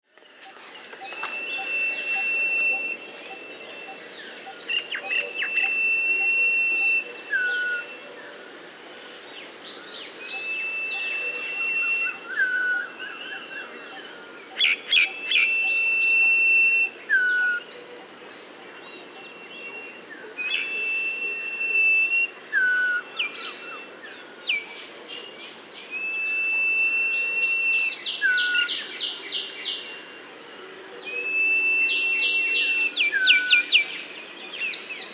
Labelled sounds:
Common Iora (Aegithina tiphia)
- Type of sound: song
- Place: Auroville, Villupuram, Tamil Nadu, India
- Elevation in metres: 50
- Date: 2013-07-25 16:30
- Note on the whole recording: Is it an Oriental Magpie Robin or a Common Iora ? Thanks !